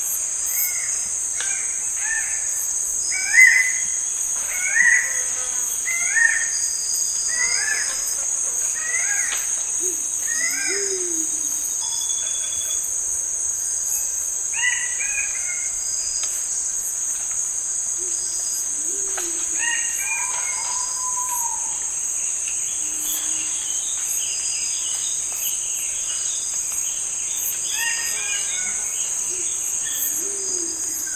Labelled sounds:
Sombre Kingfisher (Todiramphus funebris)
- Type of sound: call
- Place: Weda, Central Halmahera, North Maluku, Indonesia
- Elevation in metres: 200
- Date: 2013-09-16 07:00